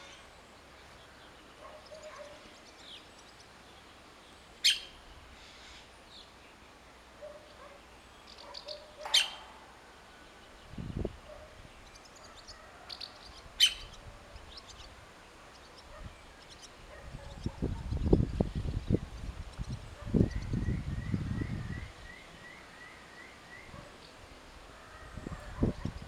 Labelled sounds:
Syrian Woodpecker (Dendrocopos syriacus)
- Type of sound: call